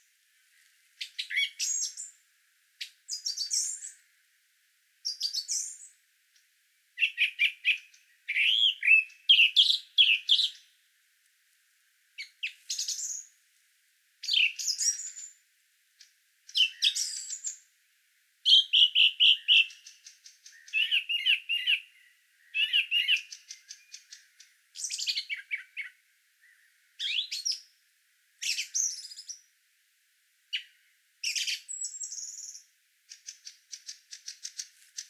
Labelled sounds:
Song Thrush (Turdus philomelos)
- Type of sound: song